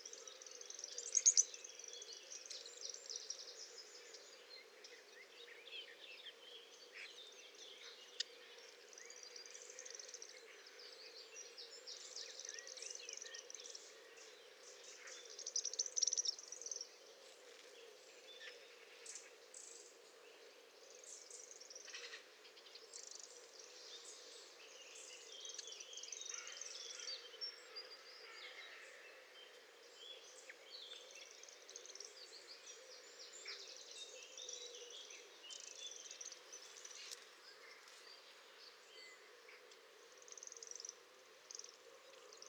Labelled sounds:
Common Grasshopper Warbler (Locustella naevia)